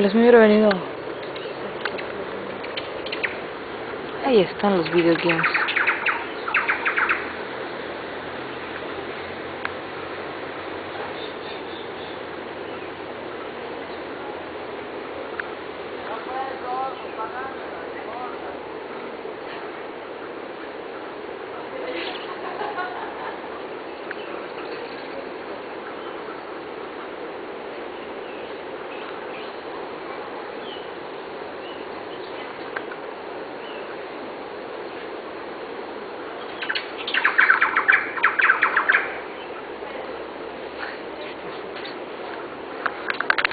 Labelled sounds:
Thrush-like Wren (Campylorhynchus turdinus)
- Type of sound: call